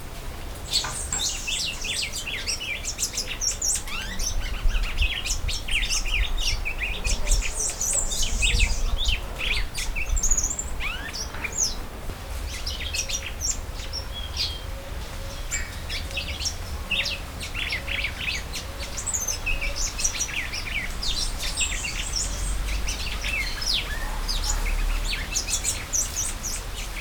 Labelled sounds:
Red-cowled Cardinal (Paroaria dominicana)
- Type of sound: song
- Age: adult
- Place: Reserva do Setor Sítio de Recreio Caraíbas-Goiânia, Goiás, Brazil
- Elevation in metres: 750
- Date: 2023-07-01 11:12
- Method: in the hand